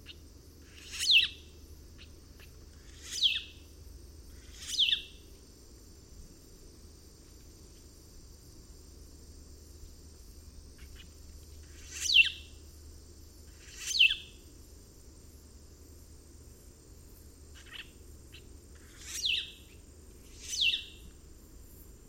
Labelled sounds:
Island Monarch (Monarcha cinerascens)
- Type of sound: call